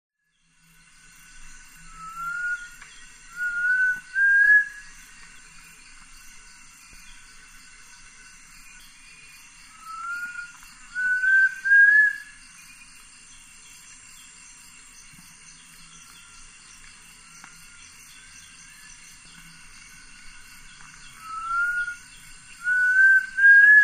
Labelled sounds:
Finsch's Rufous Thrush (Stizorhina finschi)